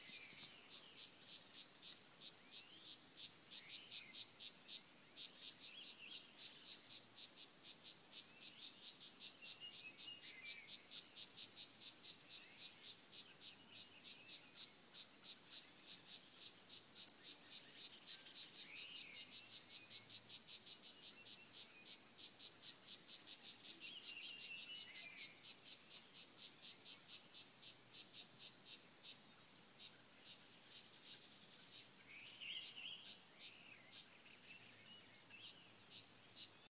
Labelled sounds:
Whiskered Flowerpecker (Dicaeum proprium)
- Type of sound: call
- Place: Above Catigan Village, Mt Apo, Davao del Sur, Davao Region, Philippines
- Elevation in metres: 1100
- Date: 2012-03-21 08:30